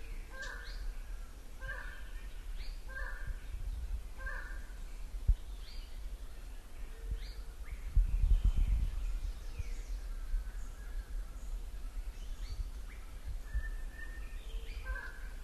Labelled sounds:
Highland Tinamou (Nothocercus bonapartei)